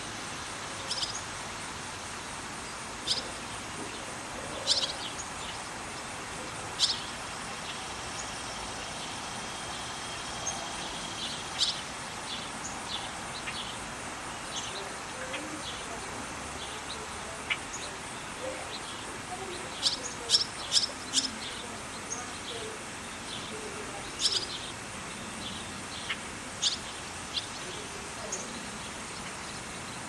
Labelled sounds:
Barn Swallow (Hirundo rustica)
- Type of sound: call, flight call
- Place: Green Township (near Cincinnati), Hamilton County, Ohio, United States
- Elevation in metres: 260
- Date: 2023-08-13 06:10